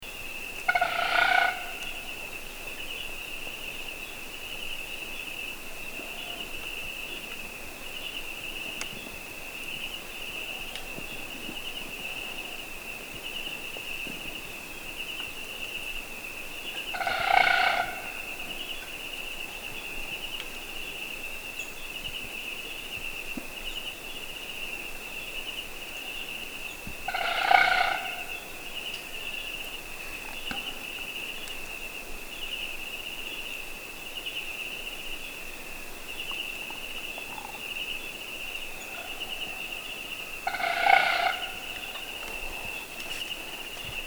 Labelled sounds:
African Broadbill (Smithornis capensis)
- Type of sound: Display flight, song
- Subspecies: albigularis
- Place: Malawi - Luwawa Forest Lodge area, Mzimba, Northern Region, Malawi
- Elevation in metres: 1600
- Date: 2015-11-28 06:24